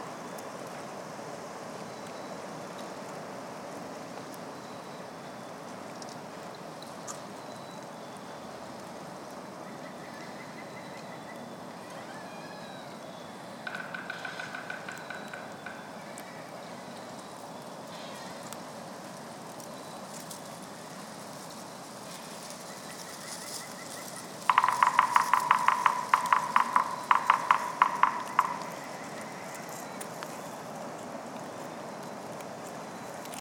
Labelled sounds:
Yellow-bellied Sapsucker (Sphyrapicus varius)
- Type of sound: drumming